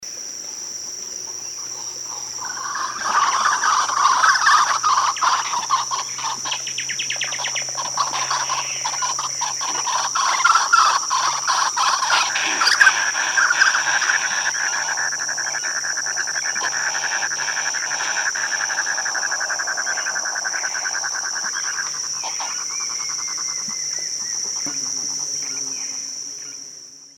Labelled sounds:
Greater Ani (Crotophaga major)
- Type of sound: call, song
- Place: Reserva Natural da Vale - Linhares, Espirito Santo, Brazil
- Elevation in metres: 40
- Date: 2004-03-15 06:27
- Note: Large marsh with scattered trees in lowland forest